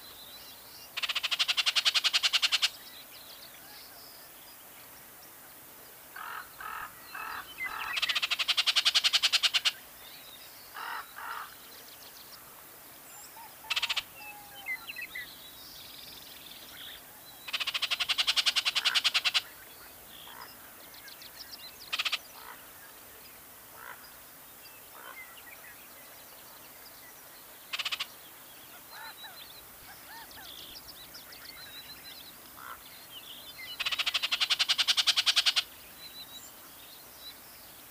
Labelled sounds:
Bullock's Oriole (Icterus bullockii)